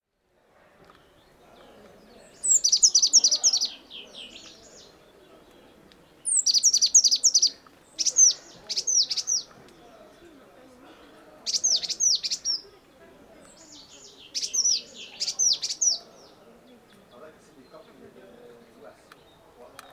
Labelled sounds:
African Blue Tit (Cyanistes teneriffae)
- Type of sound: song
- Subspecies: ultramarinus
- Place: Ain Soltane, Ghardimaou, Gouvernorat de Jendouba, Tunisia
- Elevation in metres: 750
- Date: 2015-05-14 18:30